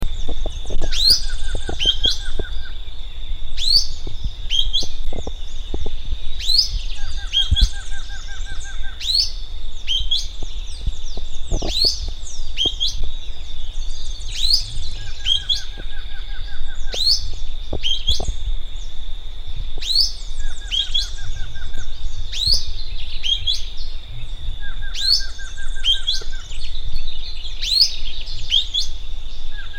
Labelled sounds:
Ochre-cheeked Spinetail (Synallaxis scutata)
- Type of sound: song
- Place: Calilegua NP, Jujuy, Argentina
- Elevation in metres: 550
- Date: 2004-11-20 6:15